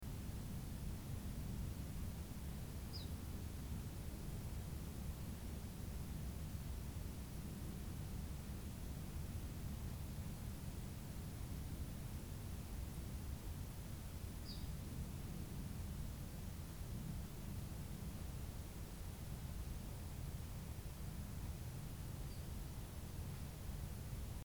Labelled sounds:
Ortolan Bunting (Emberiza hortulana)
- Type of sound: flight call, nocturnal flight call
- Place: Otegem, Belgium
- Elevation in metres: 30
- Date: 2023-09-11 02:01